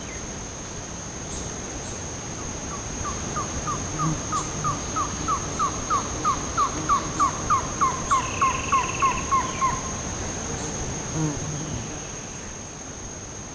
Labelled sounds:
Surucua Trogon (Trogon surrucura)
- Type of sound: song
- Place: Parque Provincial Cruce Caballero, Misiones, Argentina
- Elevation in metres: 650
- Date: 2019-03-23 12:30